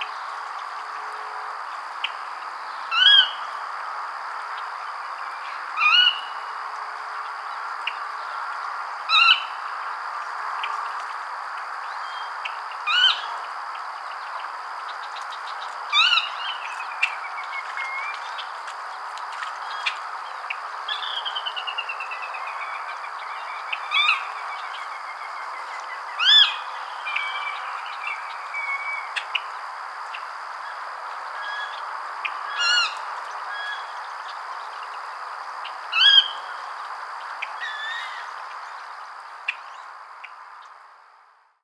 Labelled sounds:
Sora (Porzana carolina)
- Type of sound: call